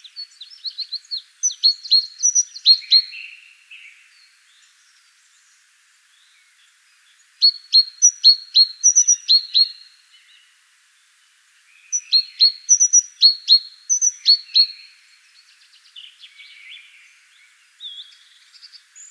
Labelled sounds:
Great Tit (Parus major)
- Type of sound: call